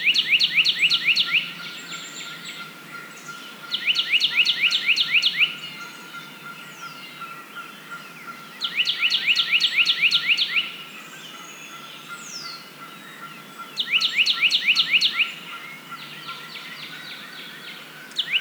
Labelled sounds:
Carolina Wren (Thryothorus ludovicianus)
- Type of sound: song